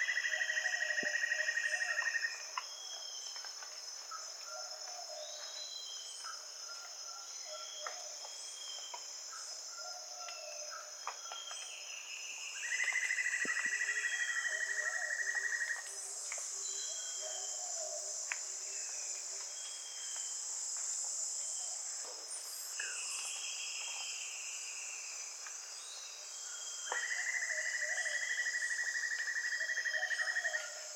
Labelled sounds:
White-necked Puffbird (Notharchus hyperrhynchus)
- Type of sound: song